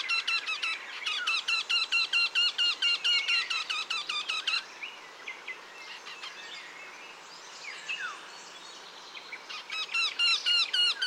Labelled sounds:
Eurasian Wryneck (Jynx torquilla)
- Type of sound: song